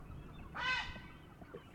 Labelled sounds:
Grey Heron (Ardea cinerea)
- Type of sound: flight call
- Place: Kataba1 (near Kassel), Bignona, Région de Ziguinchor, Senegal
- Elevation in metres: 10
- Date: 2023-12-15 08:00